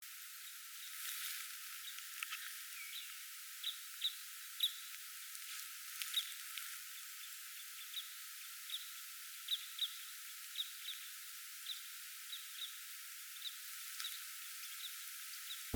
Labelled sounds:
Red Crossbill (Loxia curvirostra)
- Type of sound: flight call
- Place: Urzhumka, Zvenigovsky District, Mari El Republic, Russian Federation
- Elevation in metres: 60
- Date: 2014-03-30 08:00